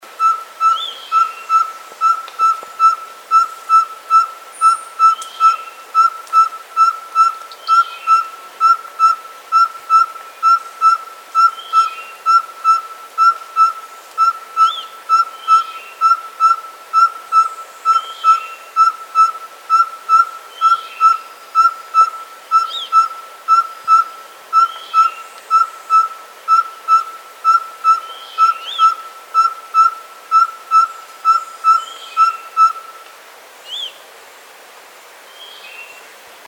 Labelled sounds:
Cloud-forest Pygmy Owl (Glaucidium nubicola)
- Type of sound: song
- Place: Cristal, Esmeraldas, Ecuador
- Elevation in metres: 1650
- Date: 2007-05-04 08:55